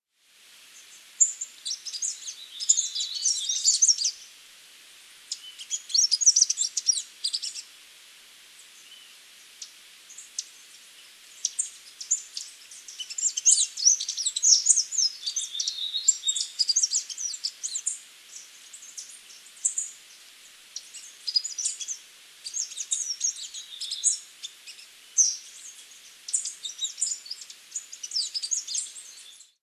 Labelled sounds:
Capped Conebill (Conirostrum albifrons)
- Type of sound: song
- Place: Manu Andean Slope, Cuzco, Peru
- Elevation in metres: 1000
- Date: 2009-07-31 09:00
- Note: ID certainty 100%. (Archiv. tape 547 side A track 78 seq. A)